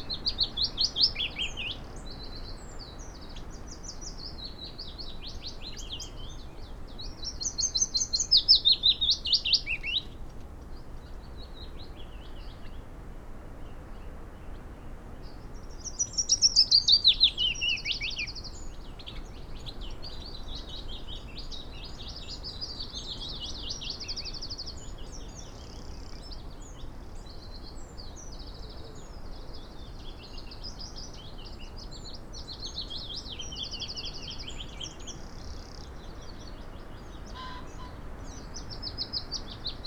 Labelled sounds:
Willow Warbler (Phylloscopus trochilus)
- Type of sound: song